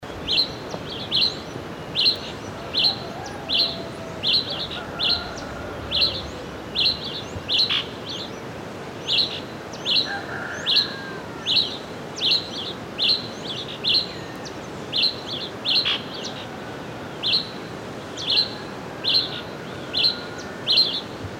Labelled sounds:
Sierran Elaenia (Elaenia pallatangae)
- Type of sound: dawn song
- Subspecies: pallatangae
- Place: Carchi: Loma Laurel, Ecuador
- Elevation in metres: 2350
- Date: 1997-08-13 05:55